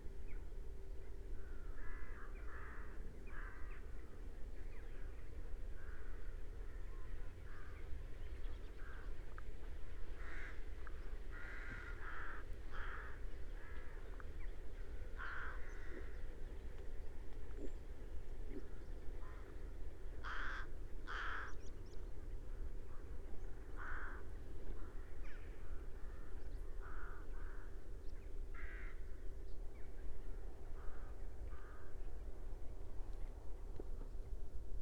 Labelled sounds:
Rook (Corvus frugilegus)